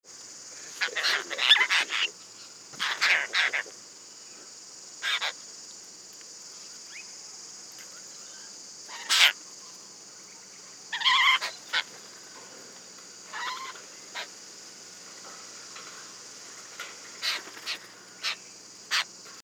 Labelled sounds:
Apostlebird (Struthidea cinerea)
- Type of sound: call
- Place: Inglewood Qld, Australia
- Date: 2011-12-29 10:30
- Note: Calls from feeding birds